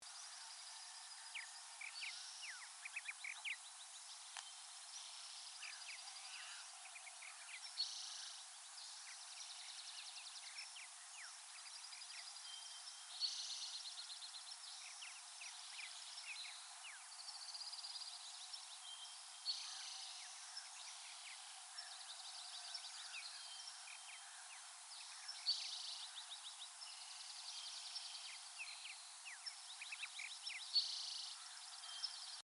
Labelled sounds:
Purple Martin (Progne subis)
- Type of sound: call
- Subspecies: subis
- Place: Carmel Valley, Monterey, California, United States
- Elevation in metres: 160
- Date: 2013-06-11 05:00